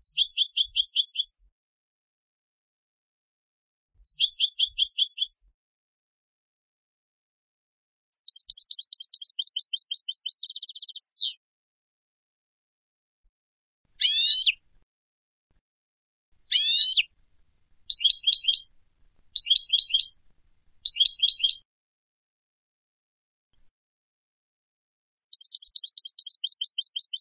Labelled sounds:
European Goldfinch (Carduelis carduelis)
- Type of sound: song